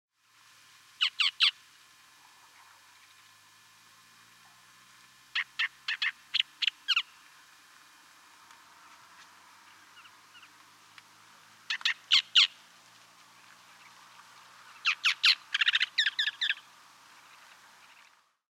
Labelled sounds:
Brown-backed Mockingbird (Mimus dorsalis)
- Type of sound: song
- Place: La Quiaca, Jujuy, Argentina
- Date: 2013-10-16 18:00